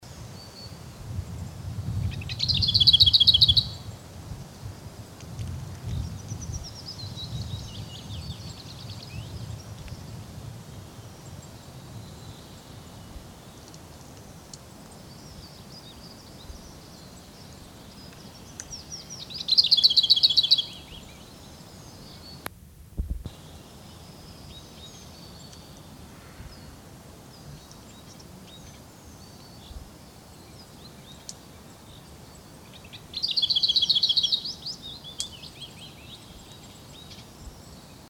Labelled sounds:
Lesser Whitethroat (Curruca curruca)
- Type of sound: song
- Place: Als Sønderskov, Denmark
- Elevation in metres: 15
- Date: 1983-05-07 08:30
- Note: Tape ref. 1A 8-12-17